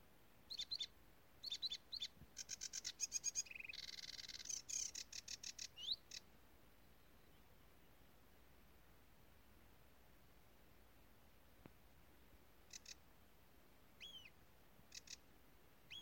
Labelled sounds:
Sedge Warbler (Acrocephalus schoenobaenus)
- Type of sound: song
- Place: Slevdalsvann, Farsund, Vest-Agder, Norway
- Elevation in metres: 0
- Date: 2021-05-21 00:10